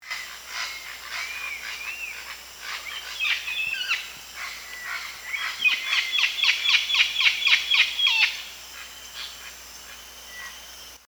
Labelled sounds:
Red-fan Parrot (Deroptyus accipitrinus)
- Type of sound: call
- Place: Cristalino Jungle Lodge, Alta Floresta, Mato Grosso, Brazil
- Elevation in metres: 260
- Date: 2018-10-14 08:00
- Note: About 60ft away in a patch of tropical deciduous forest